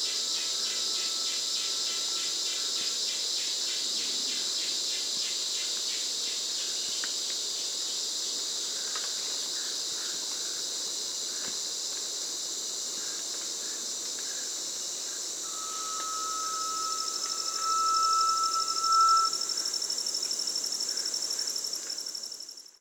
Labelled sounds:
Black-crowned Pitta (Erythropitta ussheri)
- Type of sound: song